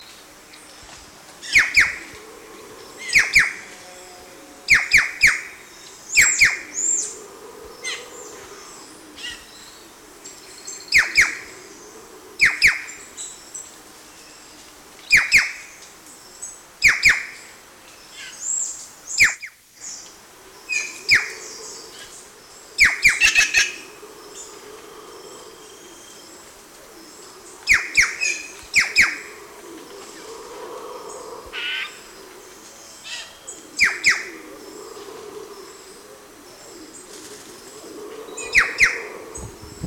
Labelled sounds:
Black-chested Jay (Cyanocorax affinis)
- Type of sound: call
- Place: Santa Marta Lorenzo road, Magdalena, Colombia
- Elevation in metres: 500
- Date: 1994-01-03 07:30
- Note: ID certainty 100%. (Archiv. tape 24 side B track 12 seq. A)